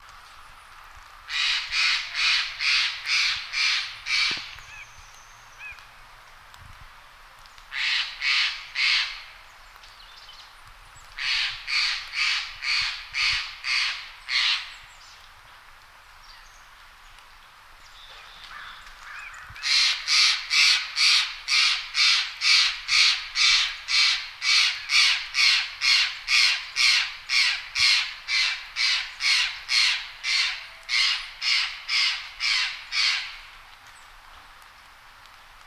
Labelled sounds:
Steller's Jay (Cyanocitta stelleri)
- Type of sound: call
- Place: Cuyamaca State Park, CA, United States
- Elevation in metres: 1000
- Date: 2007-02-20 10:50
- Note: ID certainty 100%. (Archiv. tape 500 side A track 495 seq. A)